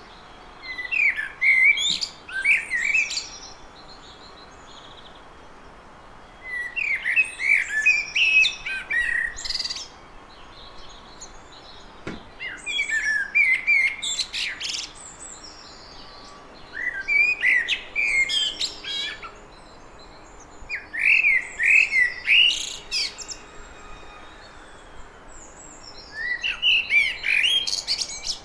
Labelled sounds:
Common Blackbird (Turdus merula)
- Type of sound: song